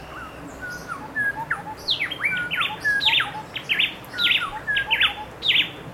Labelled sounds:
Black-bellied Wren (Pheugopedius fasciatoventris)
- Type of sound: song
- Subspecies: fasciatoventris
- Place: Tocaima, Cundinamarca, Colombia
- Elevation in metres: 400
- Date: 2018-08-19 08:28